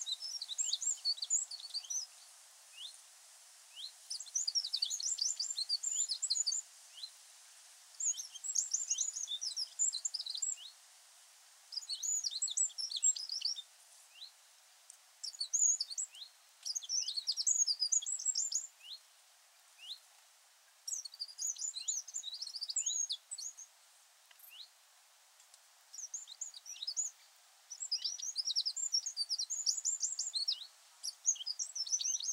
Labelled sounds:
Eurasian Wren (Troglodytes troglodytes)